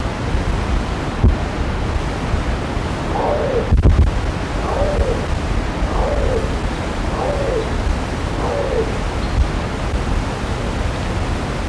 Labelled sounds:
Micronesian Imperial Pigeon (Ducula oceanica)
- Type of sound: call
- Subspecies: oceanica
- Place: Mt. Finol, Kosrae, Federated States of Micronesia, Micronesia
- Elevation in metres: 100
- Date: 2008-10-10 11:00